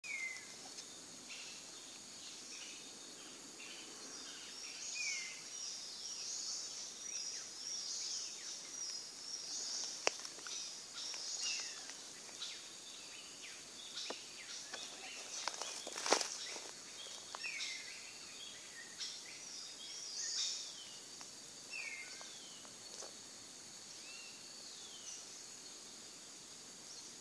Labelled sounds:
Crane Hawk (Geranospiza caerulescens)
- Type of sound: call
- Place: Aldea El Zapotal, San Pedro Sula, Cortes, Honduras
- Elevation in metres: 100
- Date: 2015-07-05 06:30